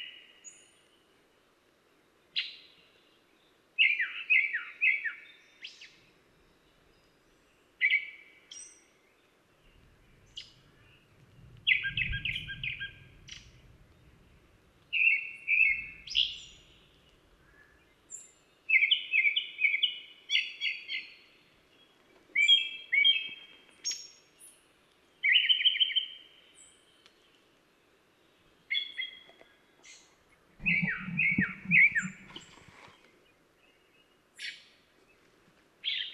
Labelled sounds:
Black Thrush (Turdus infuscatus)
- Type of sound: song